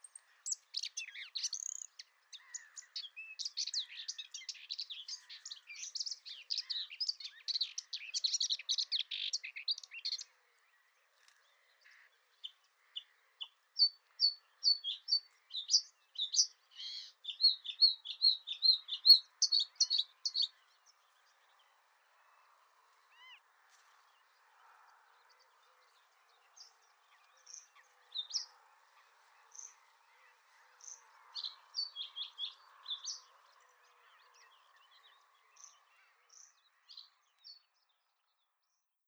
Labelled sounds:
Bluethroat (Luscinia svecica)
- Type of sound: song